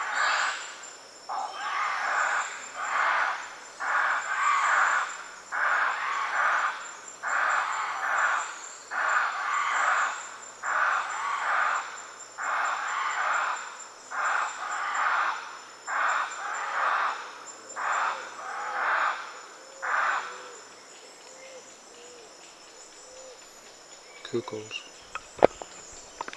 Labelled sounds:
Buff-headed Coucal (Centropus milo)
- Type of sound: call